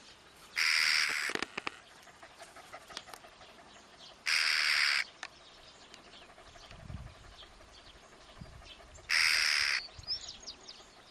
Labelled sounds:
Western Jackdaw (Coloeus monedula)
- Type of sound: call